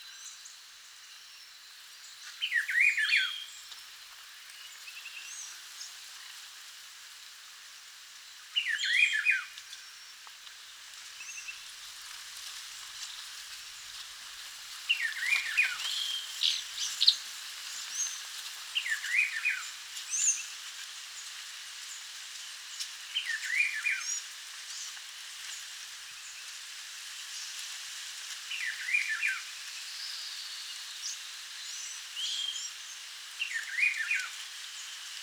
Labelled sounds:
Rufous-browed Peppershrike (Cyclarhis gujanensis)
- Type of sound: song